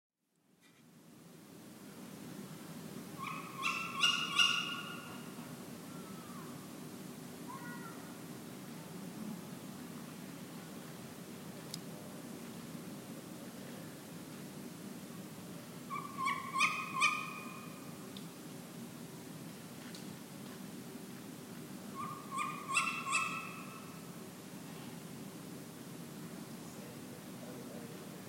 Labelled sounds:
Tawny Owl (Strix aluco)
- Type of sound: call
- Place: Kreisfreie Stadt München (near München), Oberbayern, Bayern, Germany
- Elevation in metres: 550
- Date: 2021-10-25 22:30